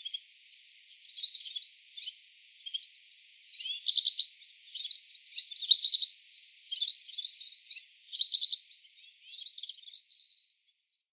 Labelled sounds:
Red-fronted Serin (Serinus pusillus)